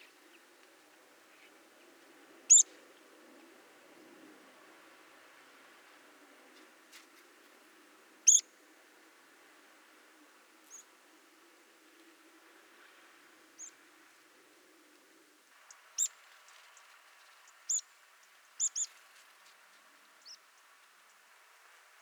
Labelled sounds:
European Rock Pipit (Anthus petrosus)